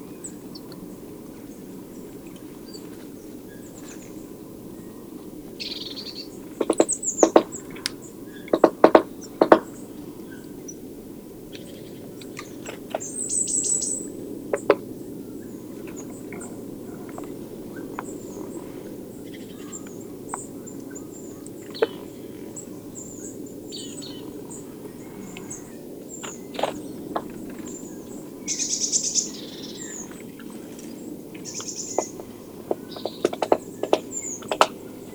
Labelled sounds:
Lesser Spotted Woodpecker (Dryobates minor)
- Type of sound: drumming